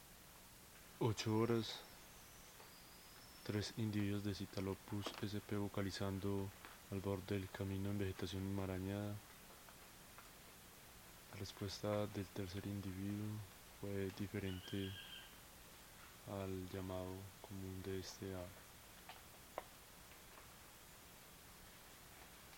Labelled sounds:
Narino Tapaculo (Scytalopus vicinior)
- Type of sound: song